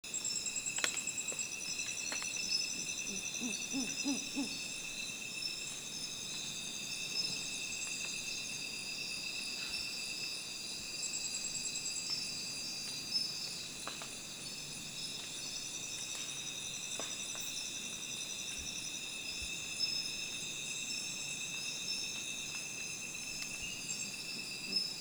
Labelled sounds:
Mottled Owl (Strix virgata)
- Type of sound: song
- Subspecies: superciliaris
- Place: Portel, Portel, Pará, Brazil
- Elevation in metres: 10
- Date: 2016-01-24 05:30
- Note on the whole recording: Terra Firme forest, in the canopy